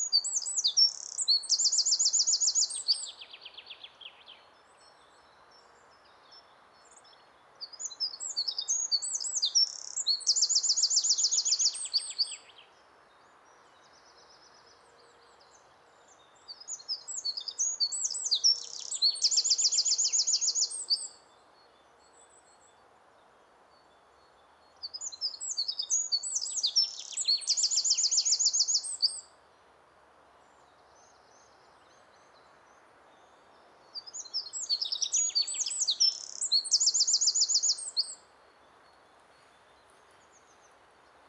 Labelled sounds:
Eurasian Wren (Troglodytes troglodytes)
- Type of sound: song